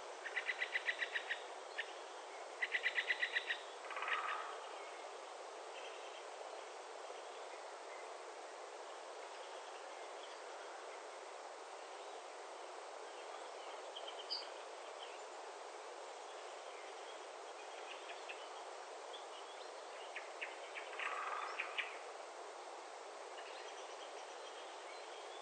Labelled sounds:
Great Spotted Woodpecker (Dendrocopos major)